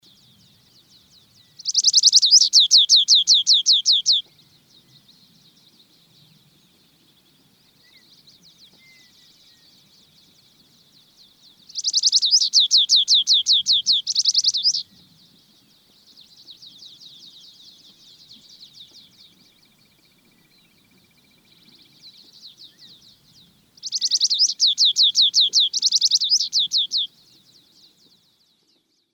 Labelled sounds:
Stripe-tailed Yellow Finch (Sicalis citrina)
- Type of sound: song
- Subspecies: citrina
- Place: Parque Nacional Serra da Canastra, São Roque de Minas, MG, Brazil
- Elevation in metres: 1350
- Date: 2002-10-31 17:31
- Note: Campo rupestre